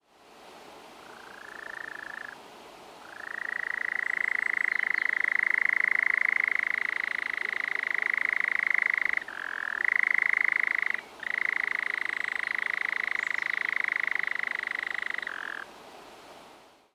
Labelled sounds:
European Nightjar (Caprimulgus europaeus)
- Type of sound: song
- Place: Gatuzières, Lozère, Occitanie, France
- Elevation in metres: 800
- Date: 2020-06-27 21:30